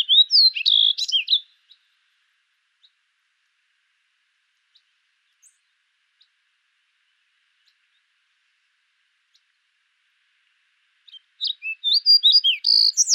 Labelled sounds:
Slate-colored Fox Sparrow (Passerella schistacea)